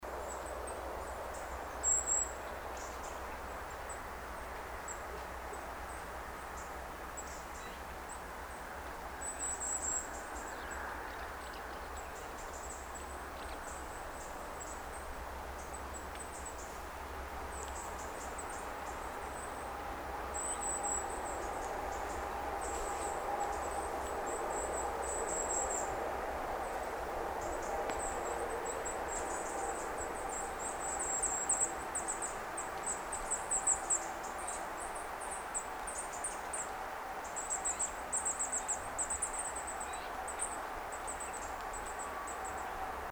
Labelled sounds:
Eurasian Treecreeper (Certhia familiaris)
- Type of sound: call
- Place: Kernu, Harju County, Estonia
- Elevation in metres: 70
- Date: 2014-08-16 07:00
- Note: habitat: coniferous forest, group of birds in tree canopy